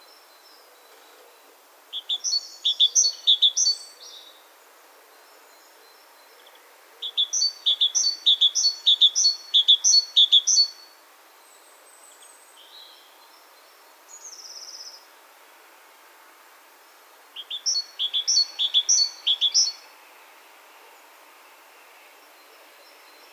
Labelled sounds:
Great Tit (Parus major)
- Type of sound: song
- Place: Geel, Antwerpen, Vlaanderen, Belgium
- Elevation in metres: 20
- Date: 2018-01-26 15:30